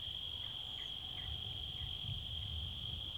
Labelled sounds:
Redwing (Turdus iliacus)
- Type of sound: flight call
- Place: Vale Gonçalinho, Castro Verde, Beja, Portugal
- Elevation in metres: 190
- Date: 2019-03-04 19:30
- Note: NFC protocol. Turdus ilacus (?)